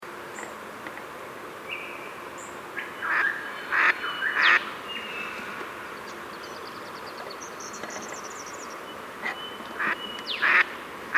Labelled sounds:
Pacific Black Duck (Anas superciliosa)
- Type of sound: call
- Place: Latrobe, Latrobe Council, Tasmania, Australia
- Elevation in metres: 10
- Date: 2019-08-13 9:00